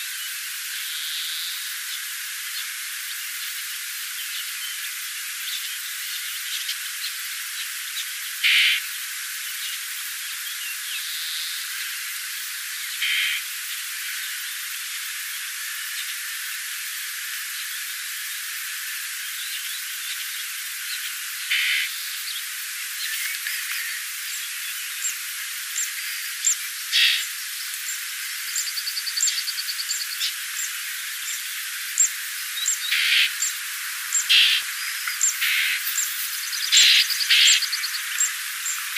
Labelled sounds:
Common Whitethroat (Curruca communis)
- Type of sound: call